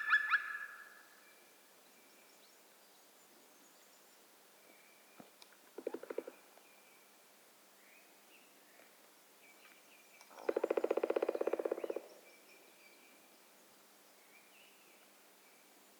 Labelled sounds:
Black Woodpecker (Dryocopus martius)